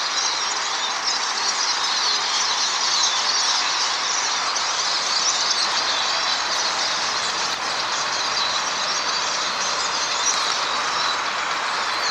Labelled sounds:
Eurasian Siskin (Spinus spinus)
- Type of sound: call